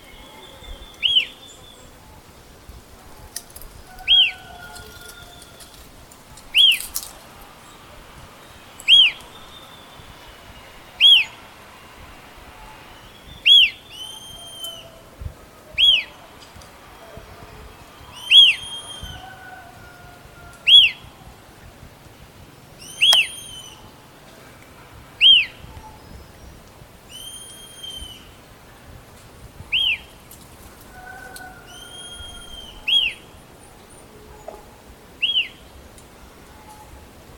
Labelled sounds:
Chilean Elaenia (Elaenia chilensis)
- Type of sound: song